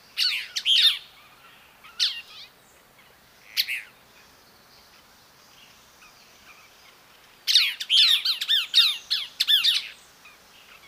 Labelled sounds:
Cassin's Kingbird (Tyrannus vociferans)
- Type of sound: call